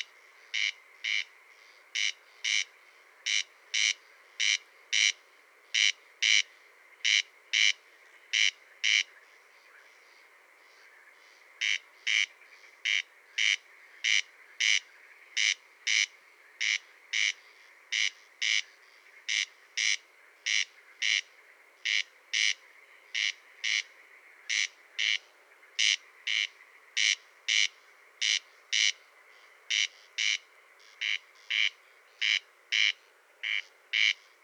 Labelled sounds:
Corn Crake (Crex crex)
- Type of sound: song